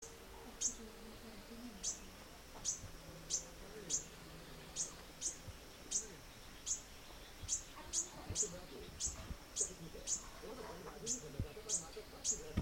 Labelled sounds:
Black-throated Sunbird (Aethopyga saturata)
- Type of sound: alarm call, call
- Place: latpanchar, Darjeeling, West Bengal, India
- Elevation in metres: 1100
- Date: 2019-12-28 14:00